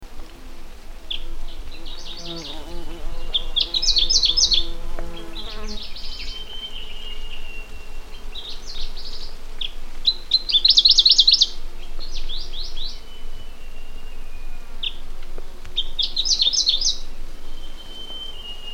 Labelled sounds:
Grey-crowned Warbler (Phylloscopus tephrocephalus)
- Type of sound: call, song
- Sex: male
- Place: nr Wanmu Dujuanyan, east of Lijiang, Yunnan, China
- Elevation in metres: 2800
- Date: 2012-06-10 12:40
- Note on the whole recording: Song and calls from the same bird as on XC111195. Another individual singing in the background. At the edge of scrubby forest. Seen, but not well enough to ID on sight alone. The call is, however, diagnostic